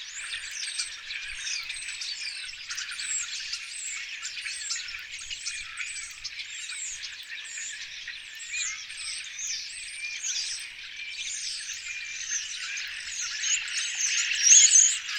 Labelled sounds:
Common Starling (Sturnus vulgaris)